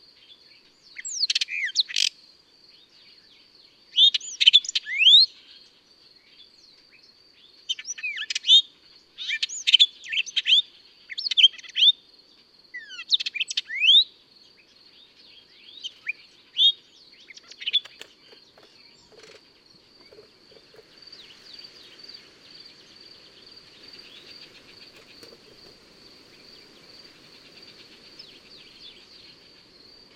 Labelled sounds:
Hooded Oriole (Icterus cucullatus)
- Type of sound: dawn song